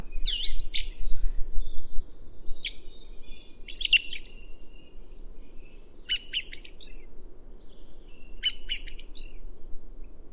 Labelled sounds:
Song Thrush (Turdus philomelos)
- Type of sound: song
- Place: Halleberg, Västergötland, Sweden
- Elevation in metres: 140
- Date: 2019-04-08 20:30